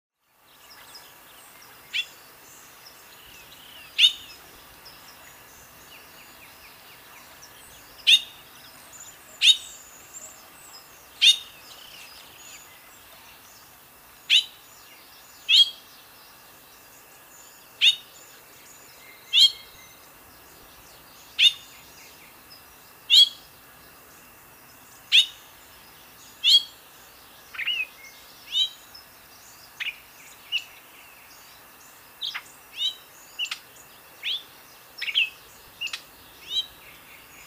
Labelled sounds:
Hooded Oriole (Icterus cucullatus)
- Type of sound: call, dawn song
- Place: Monument Rd and nearby trails, Tijuana River Valley, San Diego, California, United States
- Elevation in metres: 10
- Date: 2019-06-27 05:28
- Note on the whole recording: dawn, I recorded its whole song